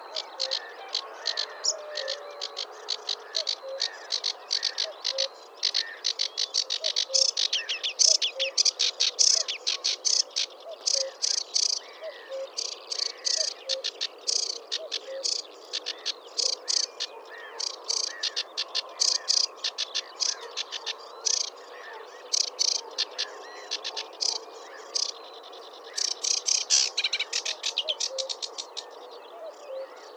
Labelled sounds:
Sedge Warbler (Acrocephalus schoenobaenus)
- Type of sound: song
- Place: Arrondissement des Sables-d'Olonne (near La Barre-de-Monts), Vendée, Pays de la Loire, lim80, Les Ores, France
- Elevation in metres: 0
- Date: 2021-04-20 08:27